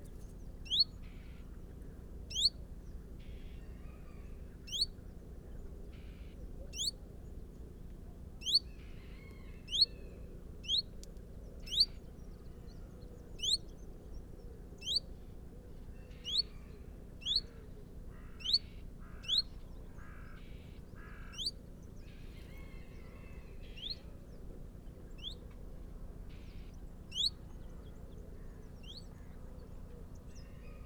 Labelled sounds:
Common Chiffchaff (Phylloscopus collybita)
- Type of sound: call